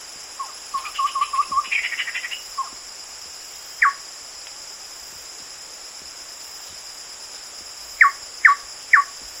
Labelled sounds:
Bold-striped Tit-Babbler (Mixornis bornensis)
- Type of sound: call, song
- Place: Paya Maga, Sarawak, Borneo, Malaysia
- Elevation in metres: 900
- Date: 2015-04-01 15:30